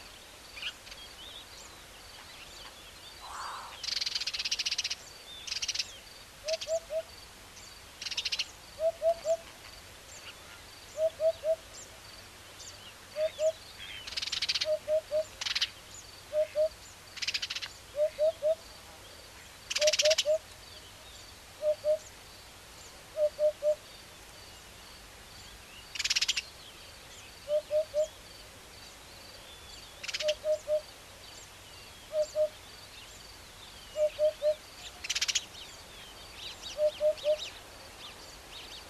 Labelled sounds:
Eurasian Hoopoe (Upupa epops)
- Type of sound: song